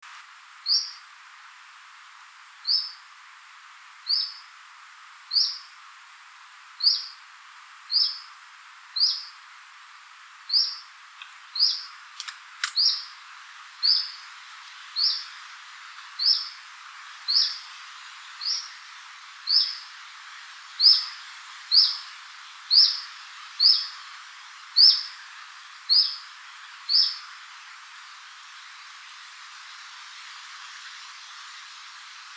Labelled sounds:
Common Chiffchaff (Phylloscopus collybita)
- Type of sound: call
- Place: Augsburg, Siebentischwald, east of past Behringer Hof, Germany
- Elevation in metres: 500
- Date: 2017-08-13 13:30
- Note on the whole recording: "seems adult[?]" -- in mixed forest -- sound was trapped ..habi:'TANE.a-TÜ-REWE' ---- this is a 4 days lasting try to record birds in moult -...i fastened my recorder on a little tree, in a seldom of humans entered place in mixed forest -- ...sorry for the 'not so nice' acustis-noise-polution: this is a waterfall of river Lech -- ( ...and cars and train of some km's away routs)